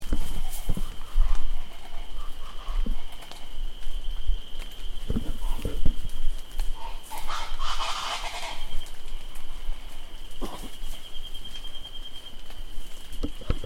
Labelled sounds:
Colombian Chachalaca (Ortalis columbiana)
- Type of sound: song
- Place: Heliconia, Antioquia, Colombia
- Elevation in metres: 1900
- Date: 2017-06-28 08:30
- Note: One male and a juvenile foraged independently from the main group. Recording distance was 8 meters